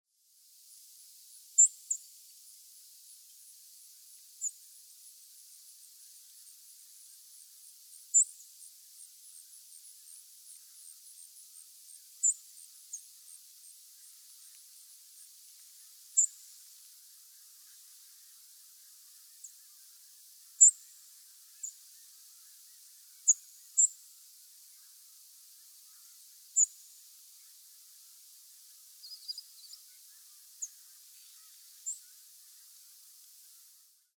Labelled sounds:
White-crowned Sparrow (Zonotrichia leucophrys)
- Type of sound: call
- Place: Réserve nationale de faune du cap Tourmente, La Côte-de-Beaupré, Québec, Canada
- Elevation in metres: 0
- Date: 2014-10-25 10:39
- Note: One individual calling from a low perch. Habitat: shrubland, field